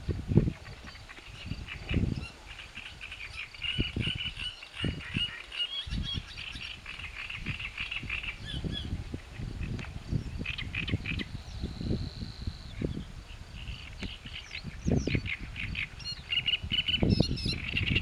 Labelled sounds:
Great Reed Warbler (Acrocephalus arundinaceus)
- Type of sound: song